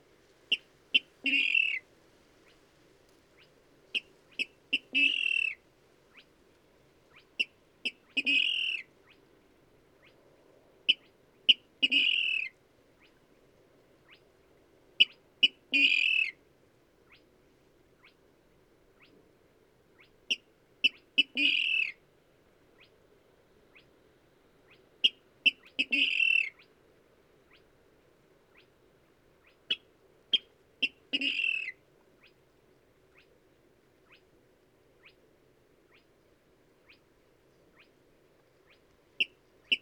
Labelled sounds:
Water Rail (Rallus aquaticus)
- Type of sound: song